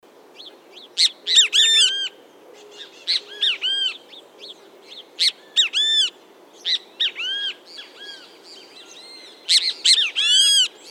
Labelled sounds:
Great Kiskadee (Pitangus sulphuratus)
- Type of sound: call
- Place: Londrina State University (near Londrina), Londrina, Parana, Brazil
- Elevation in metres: 600
- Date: 2014-09-13 07:41